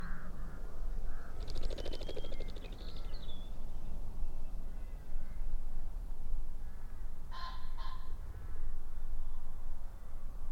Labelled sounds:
Common Pheasant (Phasianus colchicus)
- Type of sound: call, song
- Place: Arrondissement d'Abbeville (near Oneux), Somme, Hauts-de-France, France
- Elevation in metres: 70
- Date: 2021-03-09 18:42